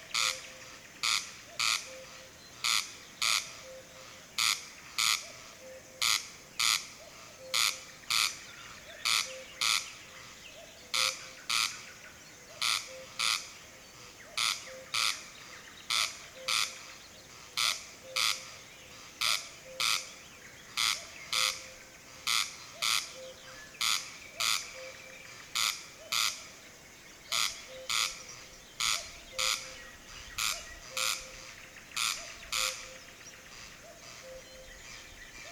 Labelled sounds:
Corn Crake (Crex crex)
- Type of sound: song